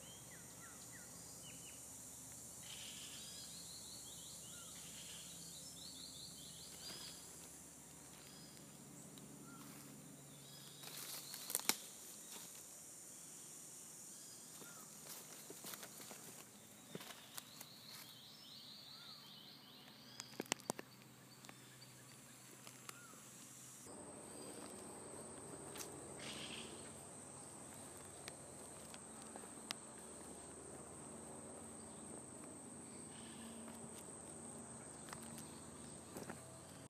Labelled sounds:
Ringed Kingfisher (Megaceryle torquata)
- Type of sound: alarm call, flight call
- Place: San Isidro, Chinandega, Nicaragua
- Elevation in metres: 20
- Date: 2016-08-04 09:00
- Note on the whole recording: Bird was trying to catch a fish, it flew away when i was getting closer. It perched on a tree of Muntingia calamura or Capulin in Nicaragua where it usually stops when fleeing. Then it took the way back. In the recording the noise of a truck and grass can also be heard